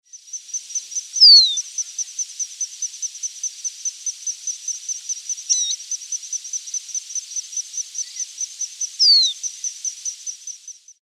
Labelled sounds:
Dark-throated Seedeater (Sporophila ruficollis)
- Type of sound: song
- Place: Puente Barral, 25 de Mayo, Buenos Aires, Argentina
- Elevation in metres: 25
- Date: 2006-04-02